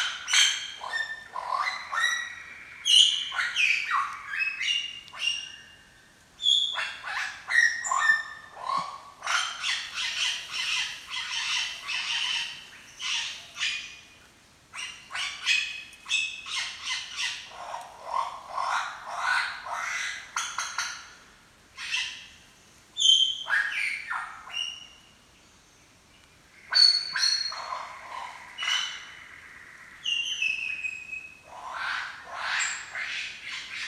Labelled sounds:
Albert's Lyrebird (Menura alberti)
- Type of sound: song
- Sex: female
- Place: Upper Horseshoe Creek, Kyogle Council, New South Wales, Australia
- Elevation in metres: 950
- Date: 2020-05-04 08:00
- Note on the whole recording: 2 birds chasing each other at speed through the understory, females or juvenile males (no adult male tail feathers and breeding season imminent), they retreated out of view and these vocalisations ensued: alarm type shrieks interspersed with mimicry of crimson rosella and scrubwren scolding chatter. Adult males had not yet started formal display behaviour at this time. Had just packed up recording equipment when this happened, so this was recorded on iPhone!